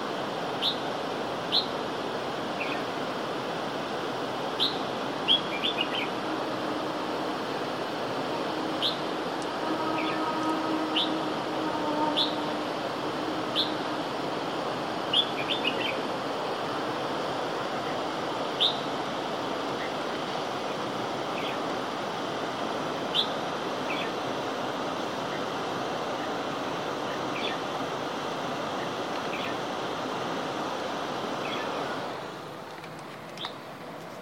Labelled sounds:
Red-whiskered Bulbul (Pycnonotus jocosus)
- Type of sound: song